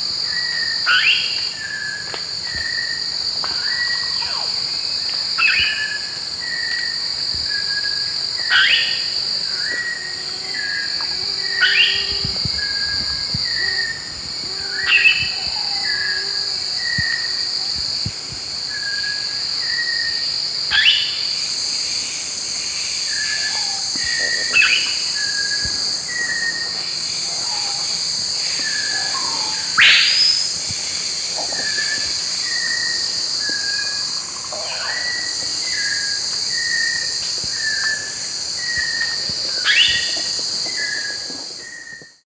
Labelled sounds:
Orange-cheeked Parrot (Pyrilia barrabandi)
- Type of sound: call